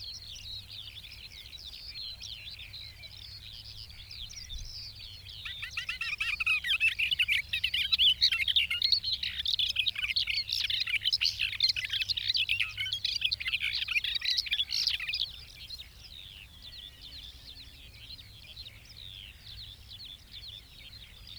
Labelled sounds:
Booted Warbler (Iduna caligata)
- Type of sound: song